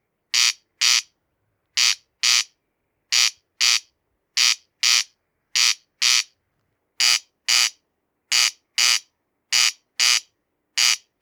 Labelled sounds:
Corn Crake (Crex crex)
- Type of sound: song